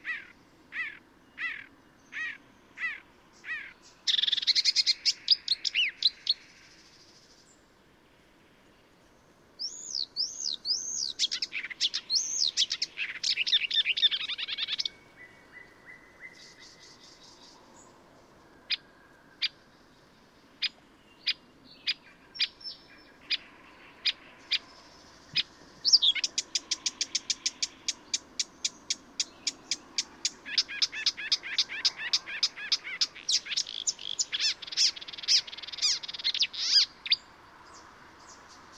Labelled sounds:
Marsh Warbler (Acrocephalus palustris)
- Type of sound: Song